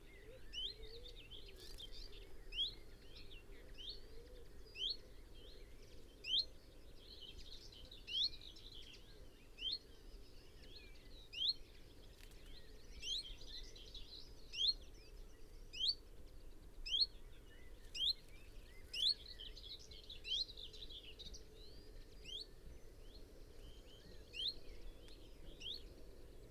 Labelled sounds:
Common Chiffchaff (Phylloscopus collybita)
- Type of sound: call, song
- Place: Ryedale District (near Helperthorpe), North Yorkshire, England, United Kingdom
- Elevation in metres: 80
- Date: 2022-05-29 06:49